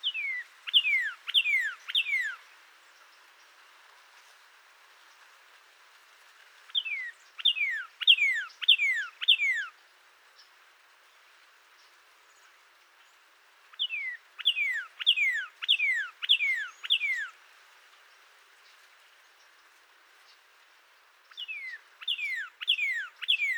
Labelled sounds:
Northern Cardinal (Cardinalis cardinalis)
- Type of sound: song